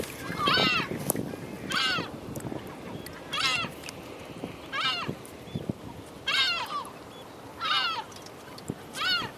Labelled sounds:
Caspian Gull (Larus cachinnans)
- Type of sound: alarm call
- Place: Lelystad, Lelystad, Flevoland, Netherlands
- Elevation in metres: 0
- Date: 2019-05-24 13:00